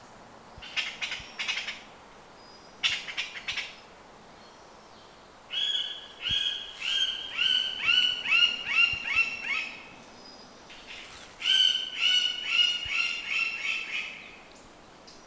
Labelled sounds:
Bay Woodpecker (Blythipicus pyrrhotis)
- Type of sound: call
- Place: KM21, Doi Angkhang, Chiang Mai, Thailand
- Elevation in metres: 1750
- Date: 2014-03-02 18:00
- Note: 3 birds together. Evergreen forest with bamboo, below km 21, northeast of Ban Luang , at 1750m. Dusk